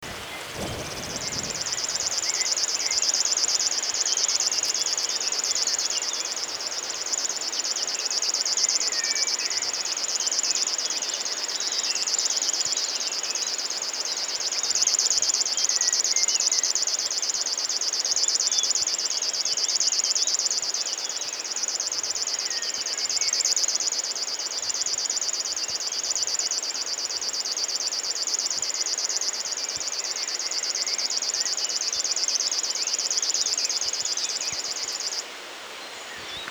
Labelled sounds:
River Warbler (Locustella fluviatilis)
- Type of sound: song
- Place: Almere, Almere, Flevoland, Netherlands
- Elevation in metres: 0
- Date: 2017-05-30 19:30